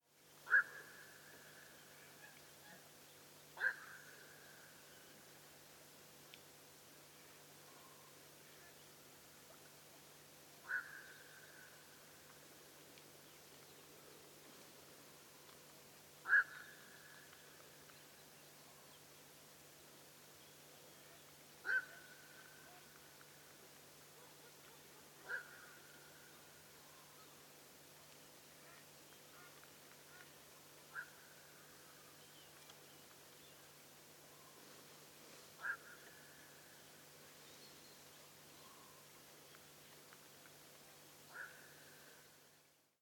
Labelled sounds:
Black-crowned Night Heron (Nycticorax nycticorax)
- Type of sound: flight call, nocturnal flight call
- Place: Çuxanlı, Səlyan, Azerbaijan
- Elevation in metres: -30
- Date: 2019-11-12 22:50